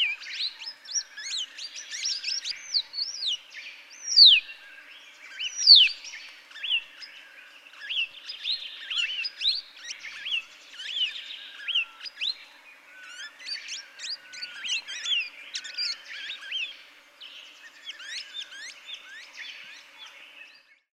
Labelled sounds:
Purple-throated Cuckooshrike (Campephaga quiscalina)
- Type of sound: call
- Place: Kasanka National Park, Northern Province, Zambia
- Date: 2016-09-22 06:30